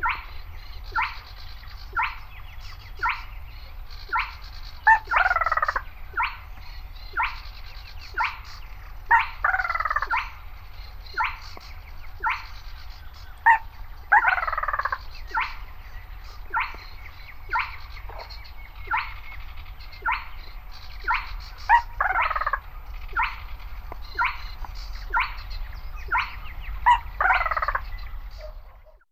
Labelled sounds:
Little Crake (Zapornia parva)
- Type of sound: call